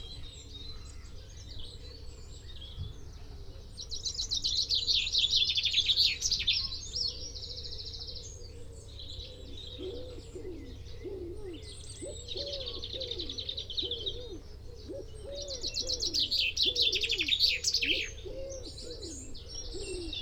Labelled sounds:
Common Chaffinch (Fringilla coelebs)
- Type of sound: song
- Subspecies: coelebs
- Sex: male
- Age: adult
- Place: Ryedale District (near Helperthorpe), North Yorkshire, England, United Kingdom
- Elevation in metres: 80
- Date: 2024-03-30 06:28
- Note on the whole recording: Chaffinch song ... soundscape ... from an unattended time edited extended recording ... background noise